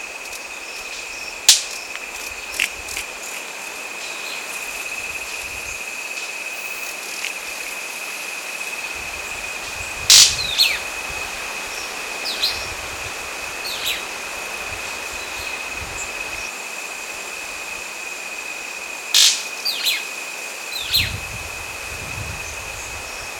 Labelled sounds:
White-collared Manakin (Manacus candei)
- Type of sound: song